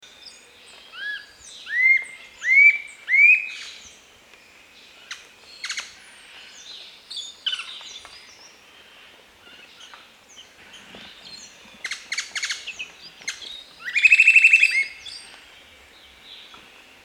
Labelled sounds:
Grey-hooded Attila (Attila rufus)
- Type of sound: call, song
- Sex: male
- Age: adult
- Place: Parque Natural Augusto Rushi, São José dos Campos, SP, Brazil
- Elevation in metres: 750
- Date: 2021-09-03 07:00